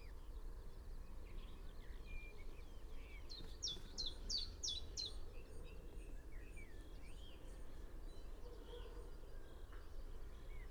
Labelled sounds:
Common Chiffchaff (Phylloscopus collybita)
- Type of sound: song